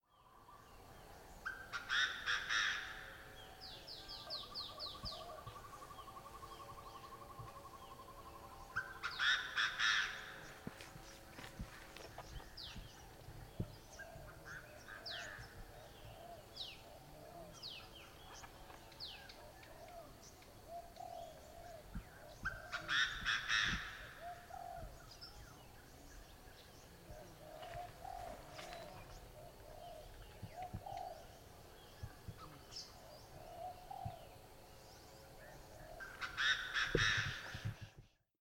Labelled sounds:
Chinese Francolin (Francolinus pintadeanus)
- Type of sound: call
- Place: Tmat Boey, Preah Vihear Province, Cambodia
- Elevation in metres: 70
- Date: 2019-12-18 06:30
- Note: Bird calling strongly not long after dawn with another more distantly. Lengths between calls shortened slightly to remove distracting background noise